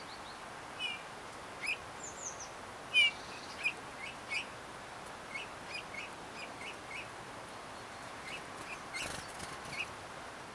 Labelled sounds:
Eurasian Bullfinch (Pyrrhula pyrrhula)
- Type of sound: call